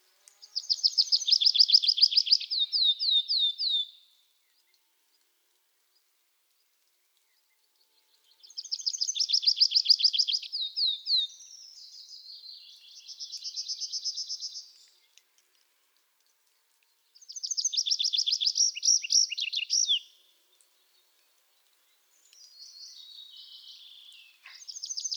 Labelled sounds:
Tree Pipit (Anthus trivialis)
- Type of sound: song